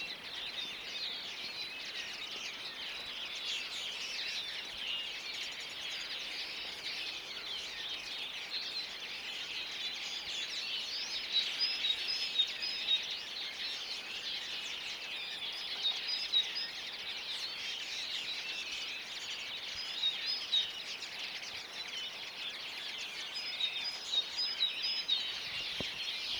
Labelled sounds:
Common Linnet (Linaria cannabina)
- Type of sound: call, subsong
- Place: Spytkowice, pow.wadowicki, woj.małopolskie, Poland
- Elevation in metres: 220
- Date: 2022-03-31 12:00